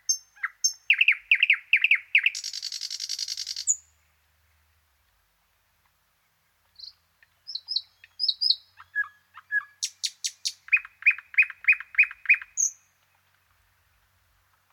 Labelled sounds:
Thrush Nightingale (Luscinia luscinia)
- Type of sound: song